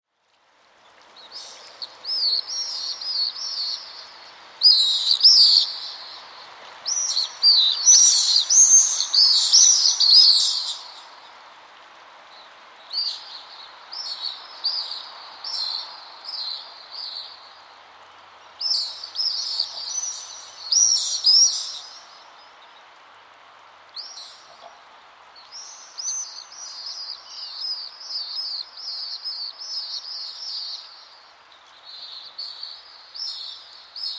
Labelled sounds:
Pallid Swift (Apus pallidus)
- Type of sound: call, flight call
- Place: Portiño de San Miguel de Deiro, Vilanova de Arousa, Pontevedra, Galicia, Spain
- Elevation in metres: 0
- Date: 2022-08-24 09:30
- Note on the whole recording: Flight calls and contact calls of a group under Illa de Arousa bridge. Echo recording